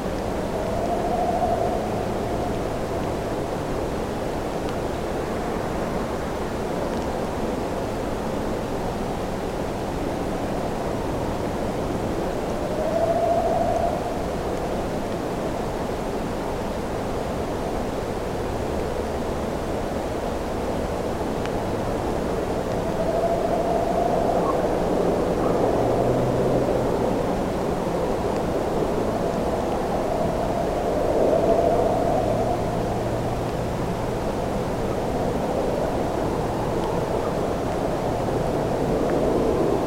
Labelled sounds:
Tawny Owl (Strix aluco)
- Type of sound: song